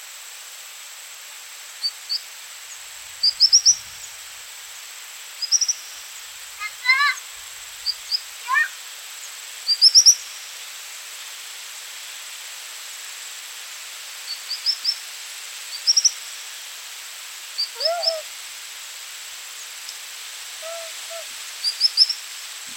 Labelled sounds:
Tropical Kingbird (Tyrannus melancholicus)
- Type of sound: call